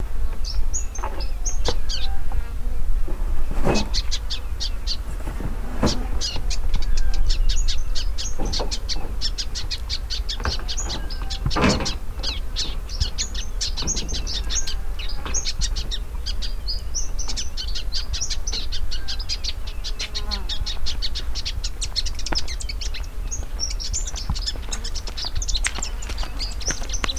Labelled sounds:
Oustalet's Sunbird (Cinnyris oustaleti)
- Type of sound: call, song
- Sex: female
- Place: Open Miombo - way to Kanjonde, Angola
- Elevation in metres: 1800
- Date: 2021-08-31 12:20
- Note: Strong recording obscured by clunking background noise